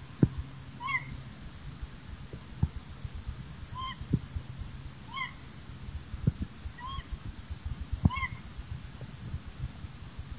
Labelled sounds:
Tawny Owl (Strix aluco)
- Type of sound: alarm call